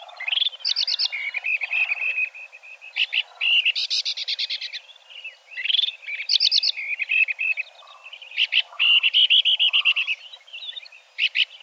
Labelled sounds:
Melodious Lark (Mirafra cheniana)
- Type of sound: song
- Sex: male
- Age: adult
- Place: Emthanjeni Local Municipality, Bo-Karoo, Northern Cape, South Africa
- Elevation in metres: 1300
- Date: 2020-10-16 05:30
- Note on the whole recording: Much mimicking including Spike-heeled Lark. In Karoo